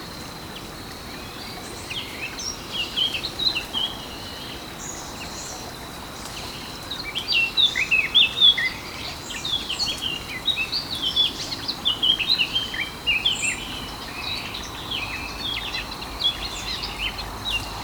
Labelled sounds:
Eurasian Blackcap (Sylvia atricapilla)
- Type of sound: call, song
- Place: Santiago (near Tavira), Tavira, Faro, Portugal
- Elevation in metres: 10
- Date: 2019-02-07 17:32